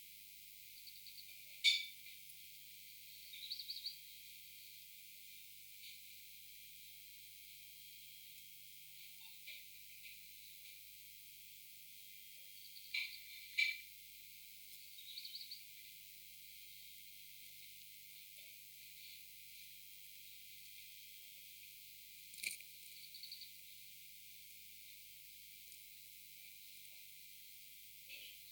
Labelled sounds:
Cyprian Plump Bush-cricket (Isophya mavromoustakisi)
- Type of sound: calling song